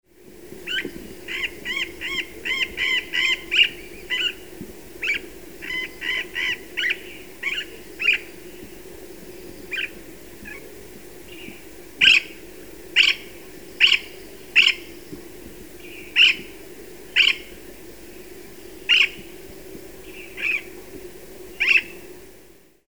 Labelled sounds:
Austral Parakeet (Enicognathus ferrugineus)
- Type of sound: call
- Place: PN Lago Puelo-Rio Turbio, Chubut, Argentina